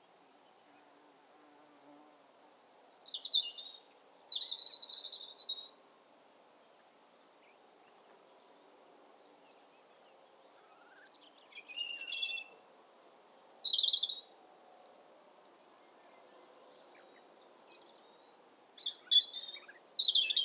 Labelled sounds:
European Robin (Erithacus rubecula)
- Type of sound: song